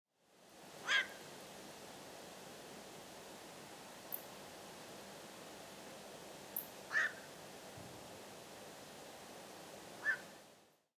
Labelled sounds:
Black-crowned Night Heron (Nycticorax nycticorax)
- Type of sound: nocturnal flight call
- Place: Cordes-sur-Ciel, Tarn, Occitanie, France
- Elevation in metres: 280
- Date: 2022-08-19 03:20
- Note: High-pass filtered. hd-p2 + clippy em272 + 30cm parabola